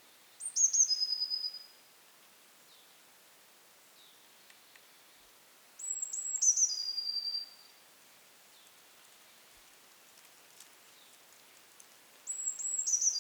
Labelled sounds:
Eurasian Blue Tit (Cyanistes caeruleus)
- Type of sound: song